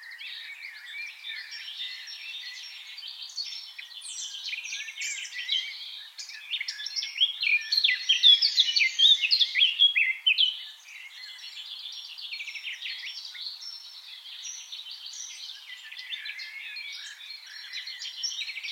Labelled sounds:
Eurasian Blackcap (Sylvia atricapilla)
- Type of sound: song